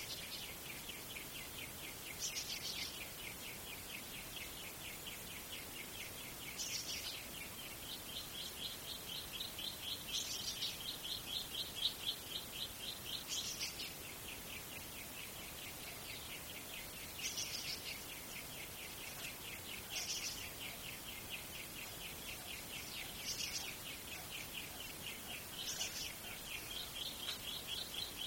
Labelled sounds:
Grey-breasted Spiderhunter (Arachnothera modesta)